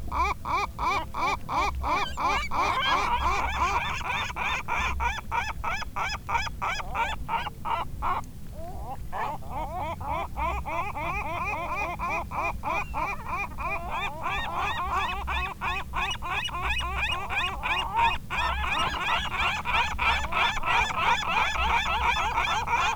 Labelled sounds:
Yellow-footed Gull (Larus livens)
- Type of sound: call